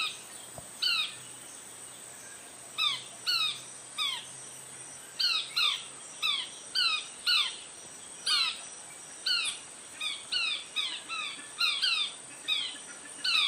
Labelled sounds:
Dusky-chested Flycatcher (Myiozetetes luteiventris)
- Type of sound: call